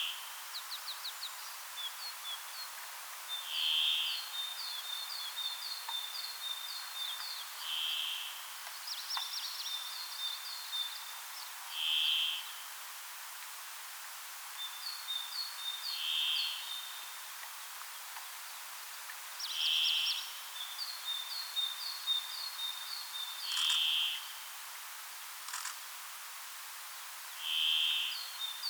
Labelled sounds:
Brambling (Fringilla montifringilla)
- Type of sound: call